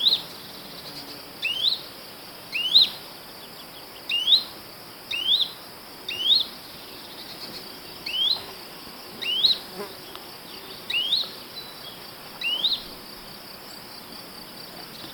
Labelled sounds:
Western Bonelli's Warbler (Phylloscopus bonelli)